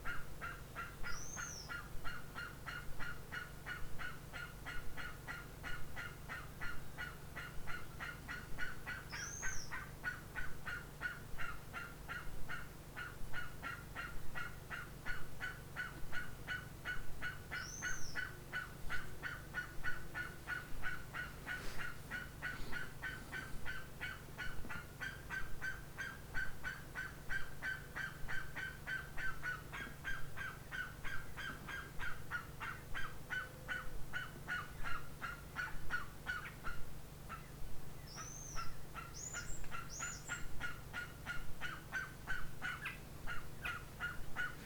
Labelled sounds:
Andean Guan (Penelope montagnii)